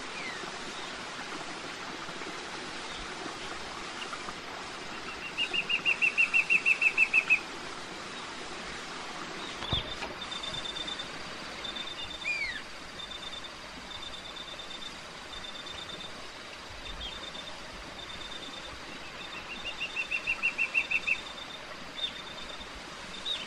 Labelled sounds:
Western Fire-eye (Pyriglena maura)
- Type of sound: song